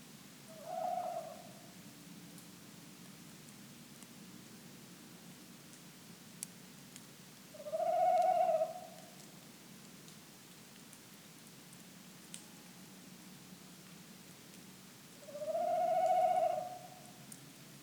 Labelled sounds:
Tawny Owl (Strix aluco)
- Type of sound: song